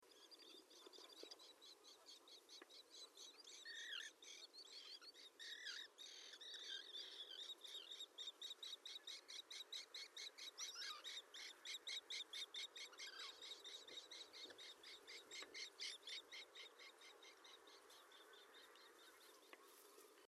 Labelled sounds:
Common Tern (Sterna hirundo)
- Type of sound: begging call, call
- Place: Ouddorp, Goeree-Overflakkee, Zuid-Holland, Netherlands
- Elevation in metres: 0
- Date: 2019-08-04 08:30
- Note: meerdere vogels, overvliegend, vermoedelijk ook bedelende juveniele